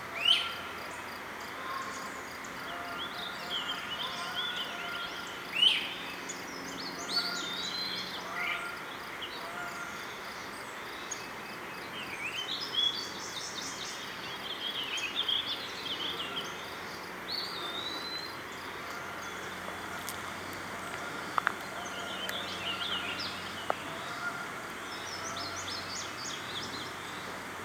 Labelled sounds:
Great Crested Flycatcher (Myiarchus crinitus)
- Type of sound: call